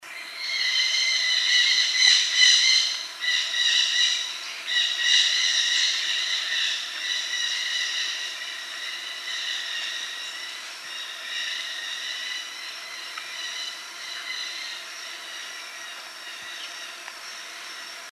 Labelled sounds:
Jandaya Parakeet (Aratinga jandaya)
- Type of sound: flight call
- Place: Estação Ecológica de Murici, Murici, Alagoas, Brazil
- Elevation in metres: 590
- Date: 2007-04-19 12:55
- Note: DCB 577-4A